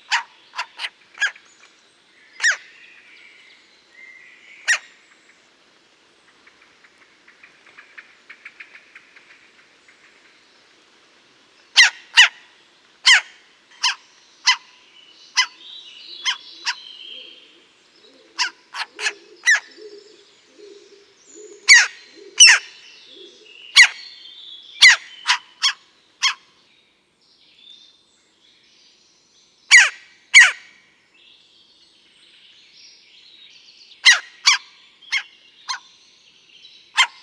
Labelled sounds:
European Green Woodpecker (Picus viridis)
- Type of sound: begging call